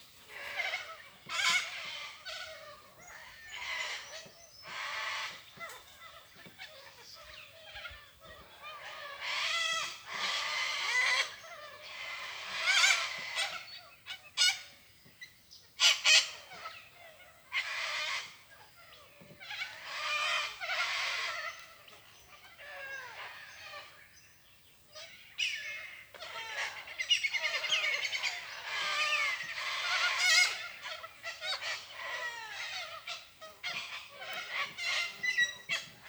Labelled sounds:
Little Corella (Cacatua sanguinea)
- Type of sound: call